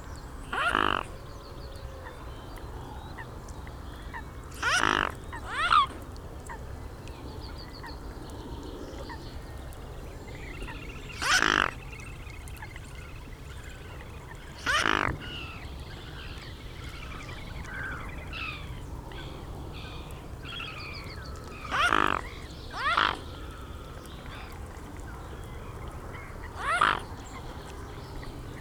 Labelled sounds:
Mute Swan (Cygnus olor)
- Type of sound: alarm call